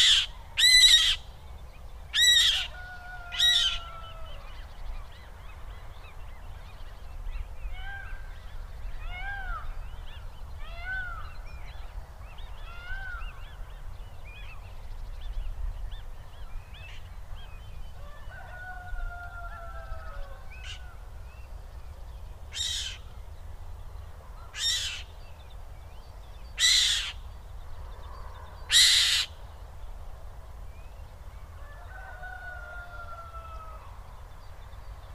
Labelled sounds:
Black-winged Kite (Elanus caeruleus)
- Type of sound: alarm call